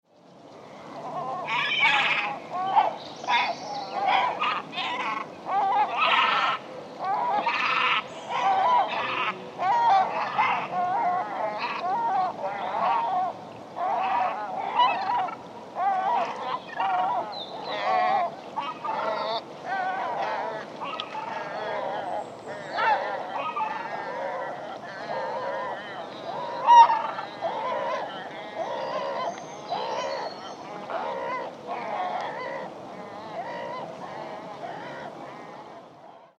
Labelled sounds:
Great Black-backed Gull (Larus marinus)
- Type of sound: call, flight call
- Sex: male
- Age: adult, juvenile
- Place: As Rasas, Castrelo, Cambados, Galicia, Spain
- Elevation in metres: 0
- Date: 2022-04-15 20:00